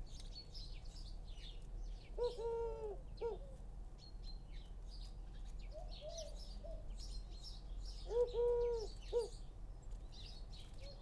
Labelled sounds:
Eurasian Collared Dove (Streptopelia decaocto)